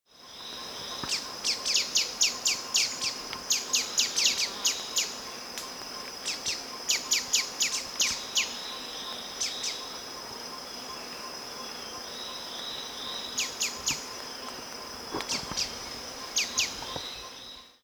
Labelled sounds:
Black-faced Prinia (Prinia melanops)
- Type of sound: song
- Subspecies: melanops
- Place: Zimmerman Plot, Kakamega Forest, Kenya
- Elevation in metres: 1600
- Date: 2017-03-29 14:10